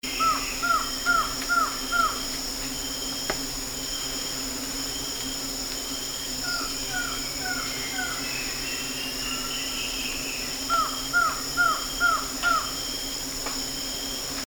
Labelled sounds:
White-shouldered Antshrike (Thamnophilus aethiops)
- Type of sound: song
- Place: Dekma, Santa Cruz, Bolivia
- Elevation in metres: 220
- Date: 2019-12-14 08:20